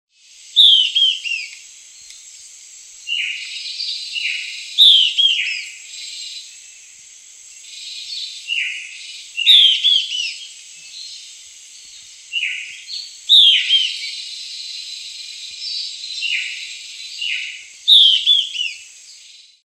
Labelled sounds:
Euler's Flycatcher (Lathrotriccus euleri)
- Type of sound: song
- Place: Caño Colorado, Monagas, Venezuela
- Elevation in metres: 0
- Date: 1994-06-19
- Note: ID certainty 100%. (Archiv. tape 10 side B track 7 seq. A)